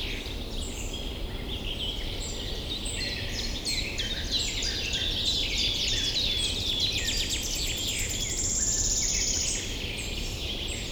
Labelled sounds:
Wood Warbler (Phylloscopus sibilatrix)
- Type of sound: song